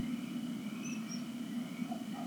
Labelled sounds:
Common Kingfisher (Alcedo atthis)
- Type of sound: nocturnal flight call
- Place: Finca Suertetierra, Spain
- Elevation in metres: 110
- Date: 2020-03-27 01:00
- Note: NocMig session